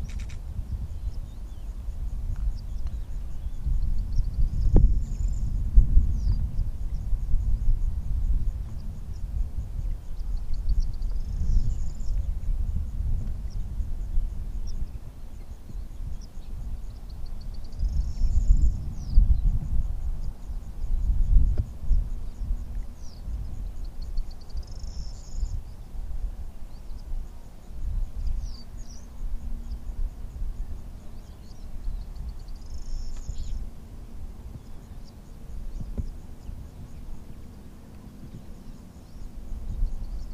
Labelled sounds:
Corn Bunting (Emberiza calandra)
- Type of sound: song